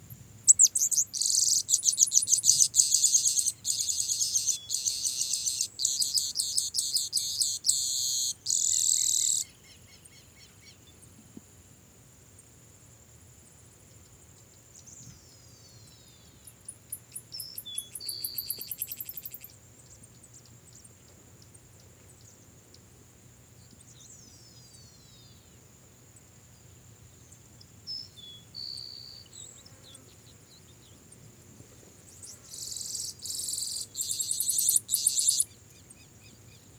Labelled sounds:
Grassland Yellow Finch (Sicalis luteola)
- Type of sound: song
- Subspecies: luteiventris
- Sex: male
- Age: adult
- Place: Estação Imunana, Guapimirim, Rio de Janeiro, Brazil
- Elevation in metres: 0
- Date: 2021-10-23 09:15